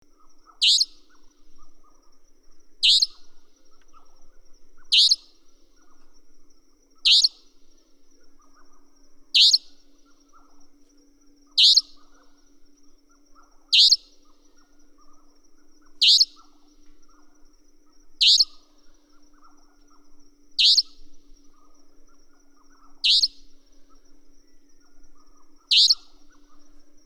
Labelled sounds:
Savanna Nightjar (Caprimulgus affinis)
- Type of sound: flight call
- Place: Succorro plateau, North Goa, Goa, India
- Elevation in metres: 20
- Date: 2009-02-07 06:00